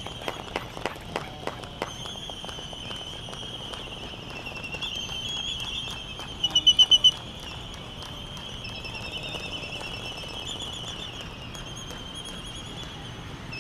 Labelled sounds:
Laysan Albatross (Phoebastria immutabilis)